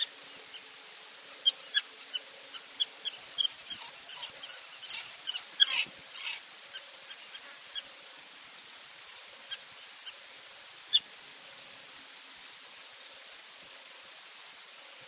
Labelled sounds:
Common Tern (Sterna hirundo)
- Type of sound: flight call